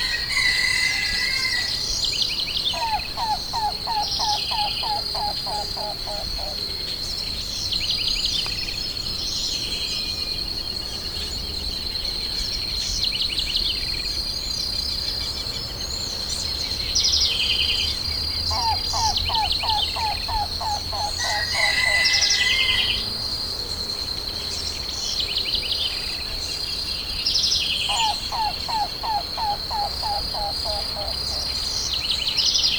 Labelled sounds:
Dark-billed Cuckoo (Coccyzus melacoryphus)
- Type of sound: call